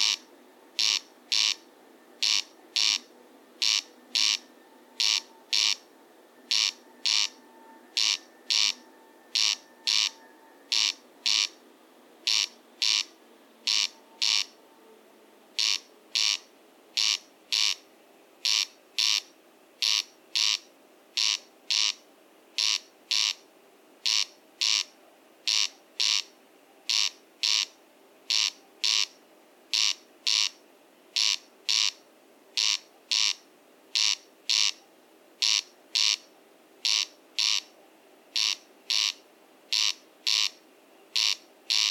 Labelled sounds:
Corn Crake (Crex crex)
- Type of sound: song